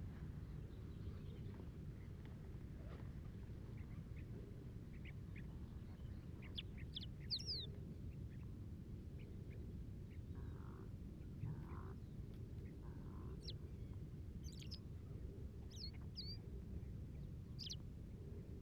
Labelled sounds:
Temminck's Lark (Eremophila bilopha)
- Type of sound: call